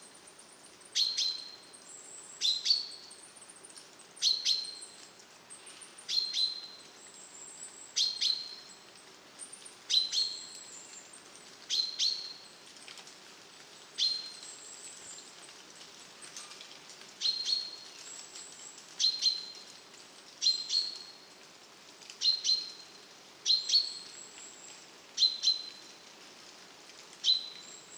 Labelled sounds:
Common Chaffinch (Fringilla coelebs)
- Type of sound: call